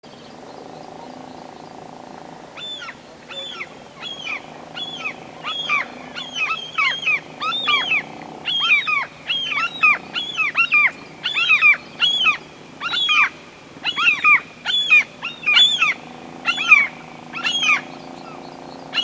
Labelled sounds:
Common Gull (Larus canus)
- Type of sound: alarm call, call, duet, flight call
- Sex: female, male
- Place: Polyana, Yurinskiy rayon, Respublika Mariy El, Russian Federation
- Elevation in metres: 60
- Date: 2015-06-24 16:00